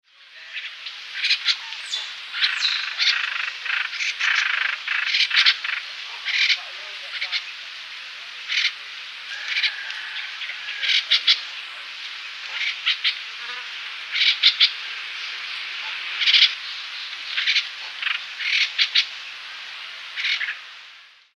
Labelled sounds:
Streak-eared Bulbul (Pycnonotus conradi)
- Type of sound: call
- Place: Kratie, Cambodia
- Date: 2002-03-21